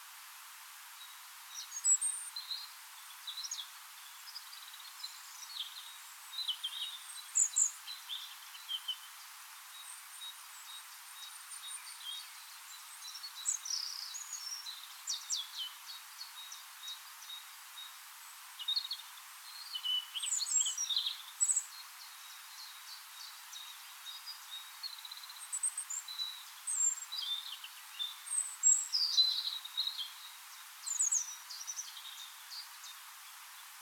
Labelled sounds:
European Robin (Erithacus rubecula)
- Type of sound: song